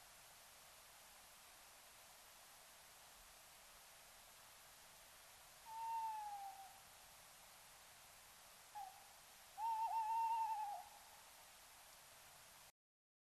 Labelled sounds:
Tawny Owl (Strix aluco)
- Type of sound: song